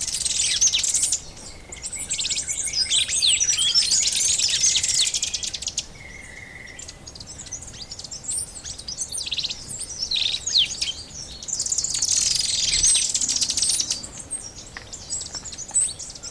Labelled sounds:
Blue-backed Conebill (Conirostrum sitticolor)